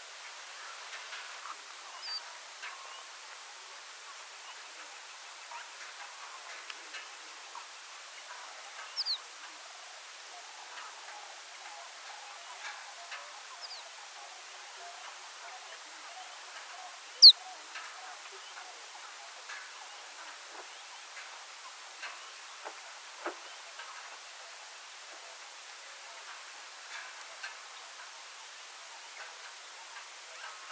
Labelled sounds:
Horned Lark (Eremophila alpestris)